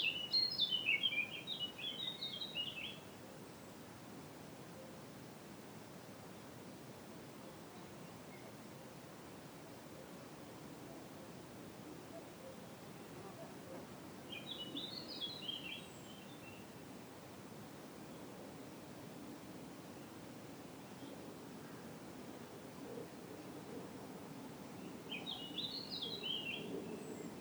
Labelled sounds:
Eurasian Blackcap (Sylvia atricapilla)